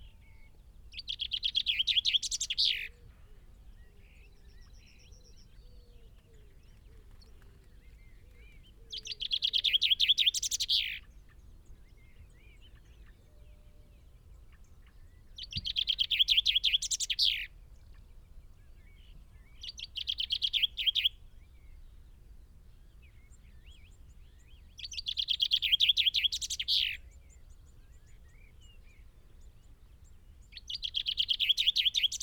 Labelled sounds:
Common Chaffinch (Fringilla coelebs)
- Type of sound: song